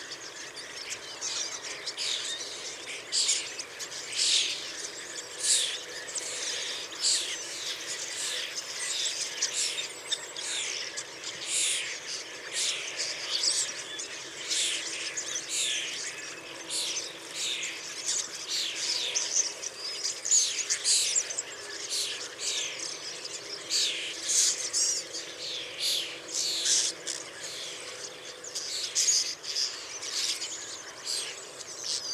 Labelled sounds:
Common Starling (Sturnus vulgaris)
- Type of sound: call, subsong
- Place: Forêt Domaniale de Rambouillet (near Les Bréviaires), Yvelines, Île-de-France, France
- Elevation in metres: 170
- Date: 2020-06-23 21:00
- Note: Large group chatting